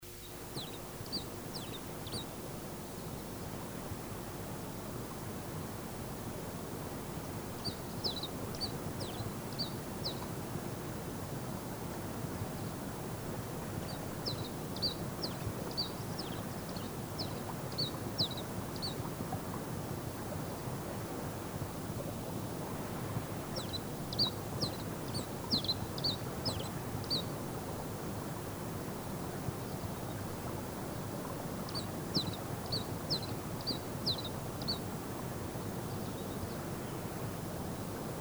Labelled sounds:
Peruvian Sierra Finch (Phrygilus punensis)
- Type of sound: song
- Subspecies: chloronotus
- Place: Lima: near Pueblo Quichas north of Oyón, Peru
- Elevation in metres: 3980
- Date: 1987-02-24
- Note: Ref. tape 1B 477-489